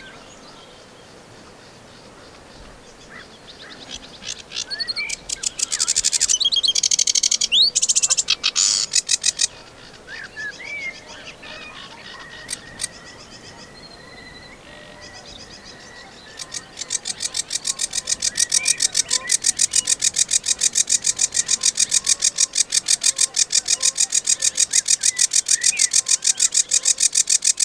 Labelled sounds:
Sedge Warbler (Acrocephalus schoenobaenus)
- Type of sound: song